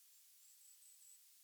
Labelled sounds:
Common Firecrest (Regulus ignicapilla)
- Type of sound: call
- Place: Plouharnel, Morbihan, Bretagne, France
- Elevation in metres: 10
- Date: 2019-10-28 16:30
- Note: a one sequency call